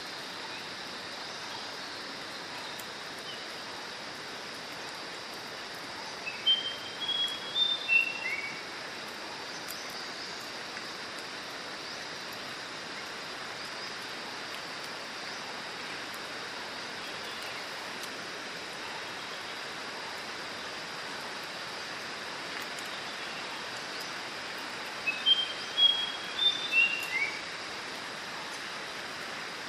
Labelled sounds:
White-browed Fantail (Rhipidura aureola)
- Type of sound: song